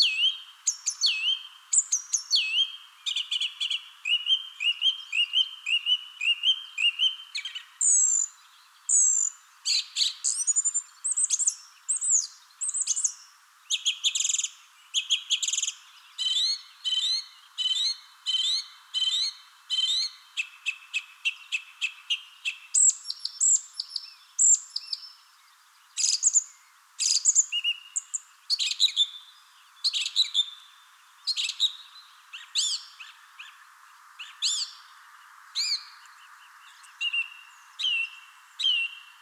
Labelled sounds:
Song Thrush (Turdus philomelos)
- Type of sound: song